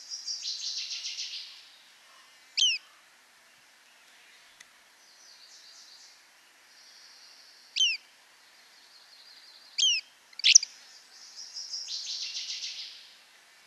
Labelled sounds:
Hammond's Flycatcher (Empidonax hammondii)
- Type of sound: song